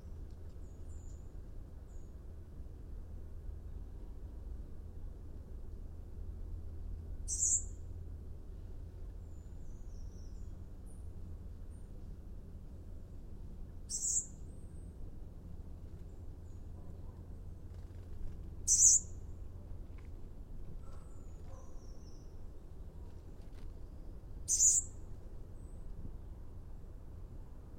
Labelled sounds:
Golden-browed Warbler (Basileuterus belli)
- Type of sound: call